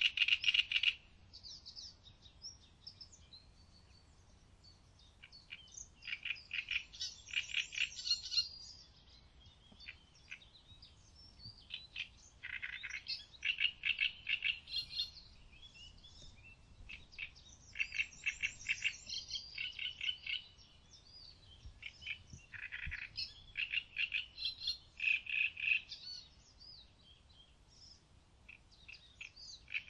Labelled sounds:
Great Reed Warbler (Acrocephalus arundinaceus)
- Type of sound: song